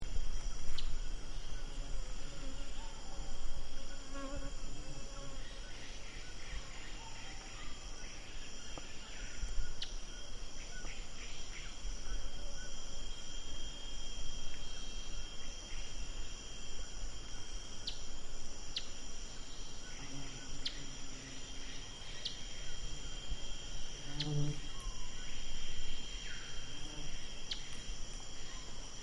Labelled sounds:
Guianan Tyrannulet (Zimmerius acer)
- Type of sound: call
- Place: Cristalino Jungle Lodge, MT, Brazil
- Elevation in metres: 260
- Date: 2011-09-15 08:15
- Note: Terra firme forest, from 30m up the old tower at the lodge